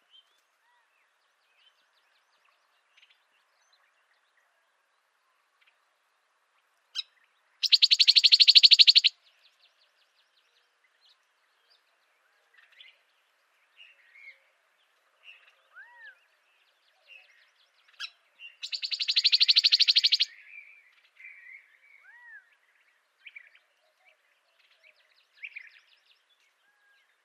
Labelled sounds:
Canyon Towhee (Melozone fusca)